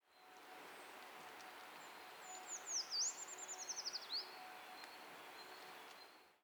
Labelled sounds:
Eurasian Treecreeper (Certhia familiaris)
- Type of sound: song
- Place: Gemeinde Schlins (near Schlins), Feldkirch, Vorarlberg, Austria
- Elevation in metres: 550
- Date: 2022-02-25 08:30